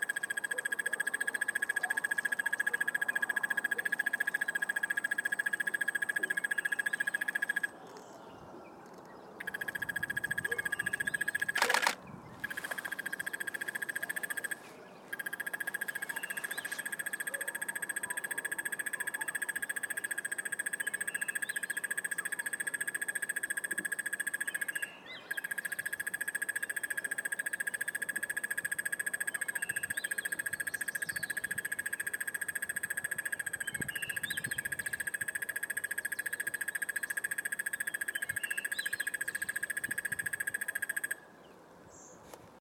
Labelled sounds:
Crested Barbet (Trachyphonus vaillantii)
- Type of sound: song